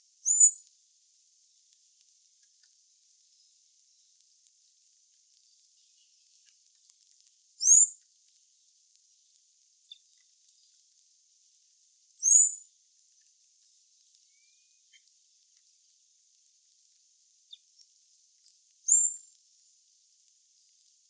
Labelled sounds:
Yellow-winged Tanager (Thraupis abbas)
- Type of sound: call
- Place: Quintana Roo, Coba Ruins, Mexico
- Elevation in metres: 20
- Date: 2016-08-14 14:30